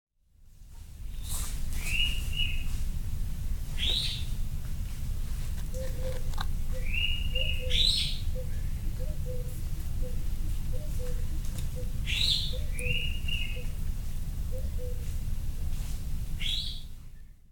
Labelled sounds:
Large Cuckooshrike (Coracina macei)
- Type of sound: call
- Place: Bistupur, Bardhaman, West Bengal, India
- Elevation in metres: 80
- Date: 2021-05-11 07:03